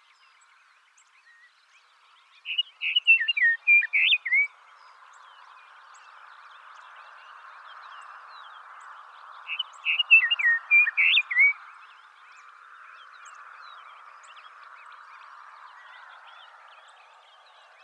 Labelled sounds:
Scott's Oriole (Icterus parisorum)
- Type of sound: dawn song